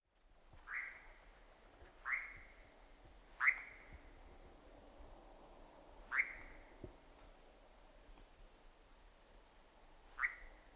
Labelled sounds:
European Nightjar (Caprimulgus europaeus)
- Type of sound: call, flight call, song
- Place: Puiatu, Paide City, Järva maakond, Estonia
- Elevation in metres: 80
- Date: 2019-07-11 23:30